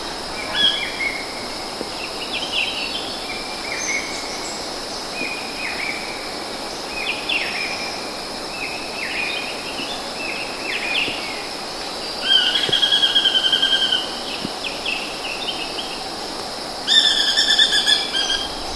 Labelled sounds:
Penan Bulbul (Alophoixus ruficrissus)
- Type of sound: alarm call
- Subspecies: ruficrissus
- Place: Rafflesia Information Centre, Crocker Range, Sabah, Borneo, Malaysia
- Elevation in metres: 1400
- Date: 2015-08-21 10:00